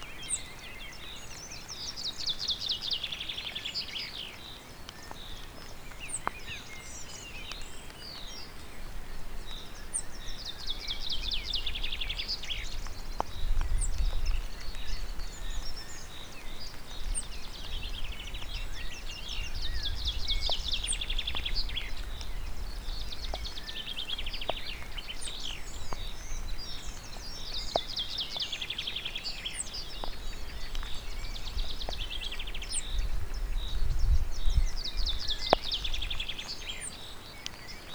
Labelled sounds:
Rock Bunting (Emberiza cia)
- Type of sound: call